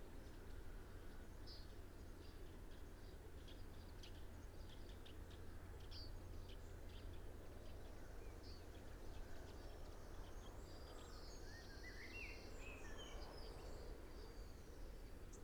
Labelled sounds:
Eurasian Tree Sparrow (Passer montanus)
- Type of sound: call, flight call
- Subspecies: montanus
- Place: Ryedale District (near East Lutton), North Yorkshire, England, United Kingdom
- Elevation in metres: 100
- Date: 2022-05-21 08:11